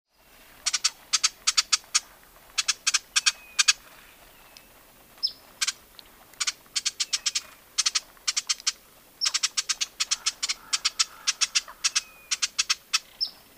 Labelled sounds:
Ruby-crowned Kinglet (Corthylio calendula)
- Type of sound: call
- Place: Peña Blanca Lake, Arizona, United States
- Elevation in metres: 1200
- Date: 2018-01-09 07:22